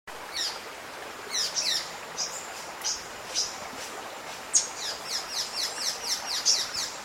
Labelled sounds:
Carmiol's Tanager (Chlorothraupis carmioli)
- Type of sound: call, song
- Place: Colón Department, Honduras
- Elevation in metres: 600
- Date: 2019-03-24 14:00